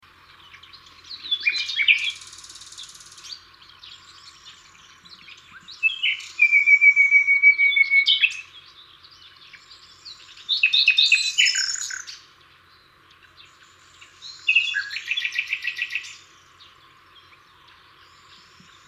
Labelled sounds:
Common Nightingale (Luscinia megarhynchos)
- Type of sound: song
- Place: Żelice, Wielkopolskie Voivodeship, Poland
- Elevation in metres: 80
- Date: 2013-04-30 08:30